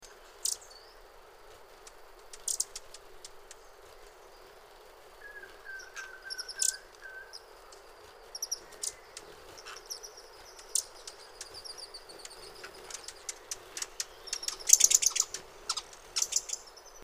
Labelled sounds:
Violet Sabrewing (Campylopterus hemileucurus)
- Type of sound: call
- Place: Puntarenas, Costa Rica
- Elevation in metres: 1400
- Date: 2013-05-27 11:15
- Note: Trill in flight at feeder, chase call at end (thrush-like call)